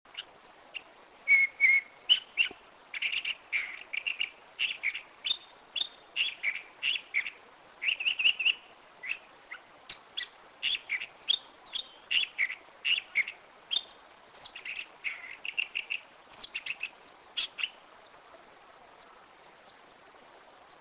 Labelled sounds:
California Thrasher (Toxostoma redivivum)
- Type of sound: song
- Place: Ahmanson Ranch, CA, United States
- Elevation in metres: 300
- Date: 2010-12-27 08:30